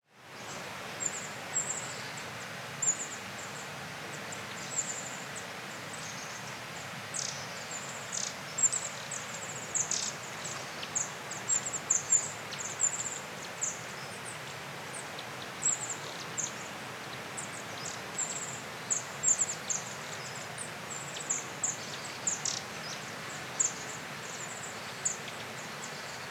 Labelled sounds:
Rufous-fronted Bushtit (Aegithalos iouschistos)
- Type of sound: call
- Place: Polangpati, Rasuwa, Bagmati Province, Nepal
- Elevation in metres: 3100
- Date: 2023-03-05 14:00